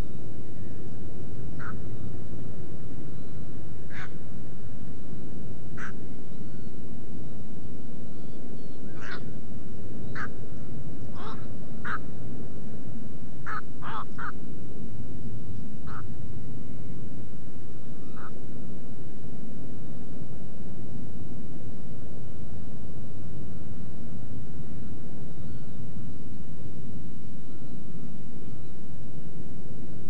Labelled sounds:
Little Egret (Egretta garzetta)
- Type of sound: nocturnal flight call